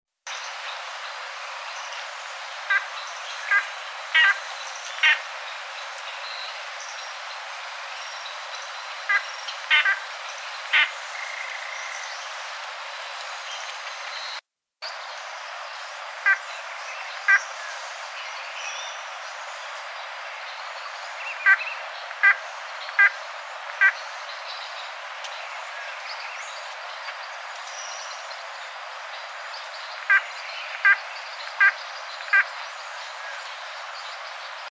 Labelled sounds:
Rio de Janeiro Antbird (Cercomacra brasiliana)
- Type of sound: song
- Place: Boa Nova, Wet Forest, state of Bahia, Brazil
- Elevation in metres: 700
- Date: 2004-09-16 00:00